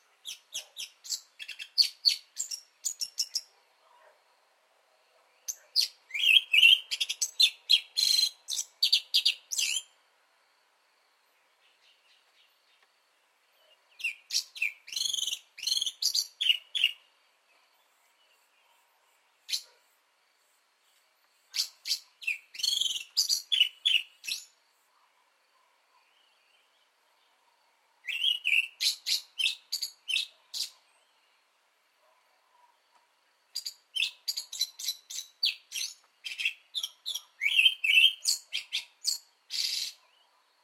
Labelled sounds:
Olive Thrush (Turdus olivaceus)
- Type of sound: song